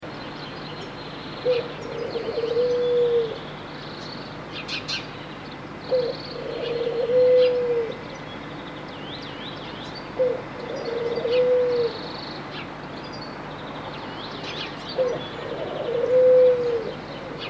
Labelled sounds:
Eurasian Collared Dove (Streptopelia decaocto)
- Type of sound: song
- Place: Vallès Oriental (near Granollers), Barcelona, Catalunya, Spain
- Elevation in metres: 140
- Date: 2020-03-29 16:00